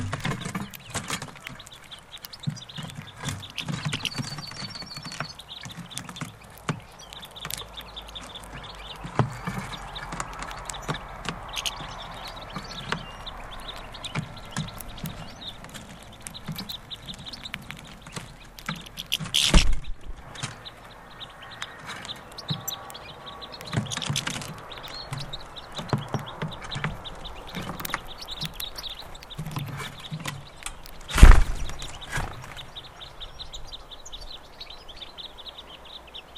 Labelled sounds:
European Goldfinch (Carduelis carduelis)